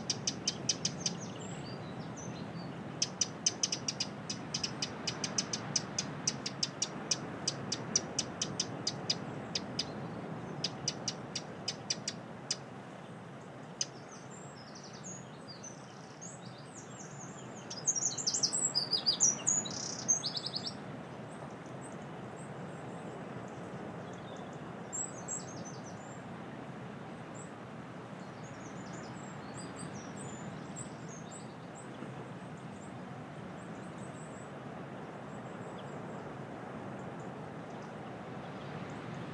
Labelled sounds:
Eurasian Wren (Troglodytes troglodytes)
- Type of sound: alarm call